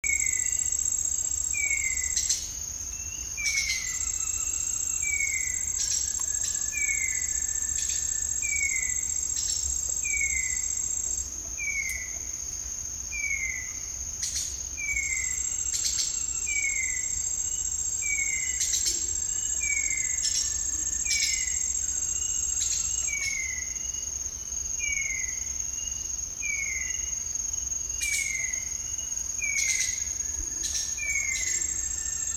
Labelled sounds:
Slaty-capped Shrike-Vireo (Vireolanius leucotis)
- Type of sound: song
- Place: Centro de Investigación y Conservación de Río Los Amigos (CICRA), Peru
- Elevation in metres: 260
- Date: 2018-08-01 15:00